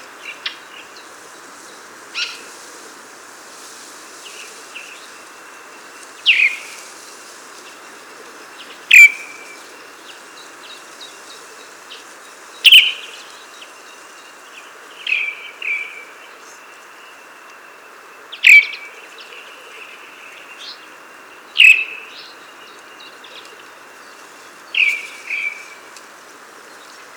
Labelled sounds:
Ring Ouzel (Turdus torquatus)
- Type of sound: song